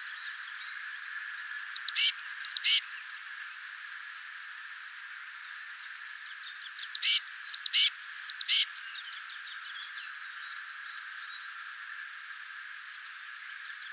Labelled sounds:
Great Tit (Parus major)
- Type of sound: call